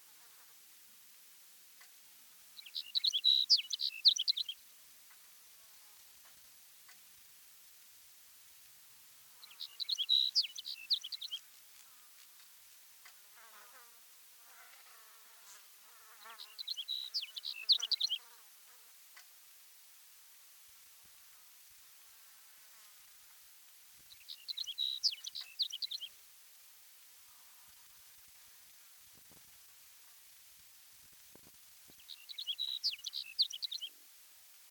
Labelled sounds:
Bell's Sparrow (Artemisiospiza belli)
- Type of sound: song